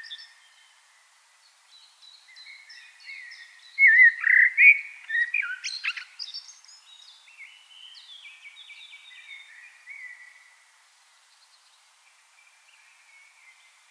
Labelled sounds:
Common Blackbird (Turdus merula)
- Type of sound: song